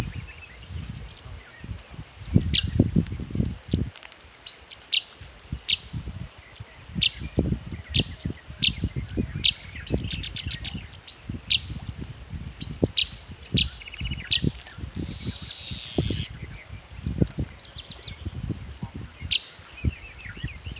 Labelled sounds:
Rufous-winged Cisticola (Cisticola galactotes)
- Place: Mfolozi Floodplain, KwaZulu-Natal, South Africa
- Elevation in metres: 10
- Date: 2023-01-08 13:01